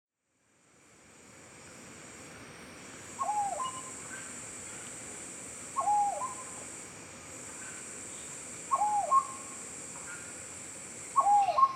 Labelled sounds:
New Guinea Friarbird (Philemon novaeguineae)
- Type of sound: song
- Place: near Malagufuk, Klasow Valley, Sorong, Papua Barat, Indonesia
- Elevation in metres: 100
- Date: 2019-08-17 08:30